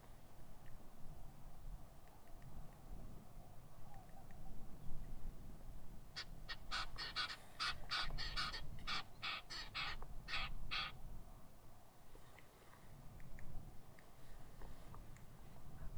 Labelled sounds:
Wilson's Storm Petrel (Oceanites oceanicus)
- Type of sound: song